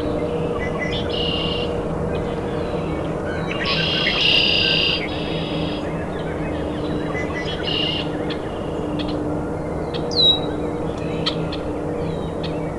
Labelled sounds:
Red-winged Blackbird (Agelaius phoeniceus)